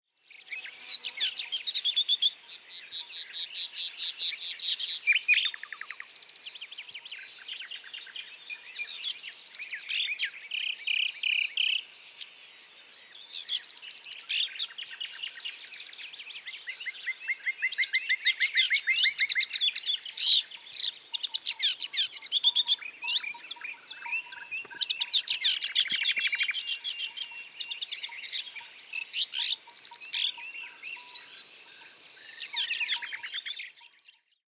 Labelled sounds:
Common Whitethroat (Curruca communis)
- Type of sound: aberrant, song
- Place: Darkesh, Maneh Va Samalqan, North Khorasan Province, Iran
- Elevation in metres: 1200
- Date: 2022-04-29 08:25
- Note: Same bird as XC743503. High-pass filtered. sd702 + me66